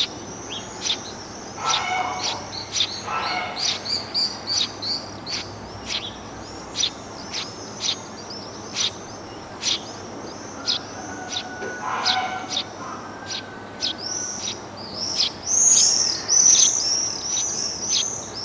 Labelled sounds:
Common Swift (Apus apus)
- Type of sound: flight call